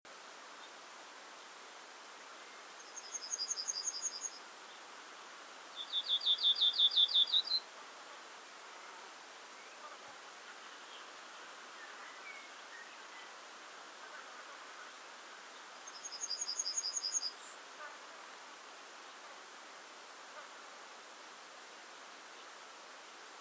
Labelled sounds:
Yellowhammer (Emberiza citrinella)
- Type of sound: song
- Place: Bobingen / Schwettinger -in Bayern, Germany
- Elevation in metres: 516
- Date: 2019-07-06 08:30
- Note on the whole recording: in farmers fields by some single bushes...with a very small reed area -- recorded with a cheep chinese spystick....used normaly for recording no more than 12 hours ... - sound was trapped - ....for 2 1/2 days ....recorder was fastened short above ground infront of the reed place: (( KUSApole-erdbeerfHÜTTschilf-02 )) background noise: farm machines in near fields ATTENTION! > don't use (never!!) here ear- or headspeakers!!!...couse of allways probably possible " HEAVY!!! short LOUD!!!! falling!!-RAINDROPS!! sounds!!!! - & technical-error-sound-signals!!! " ...sorry!!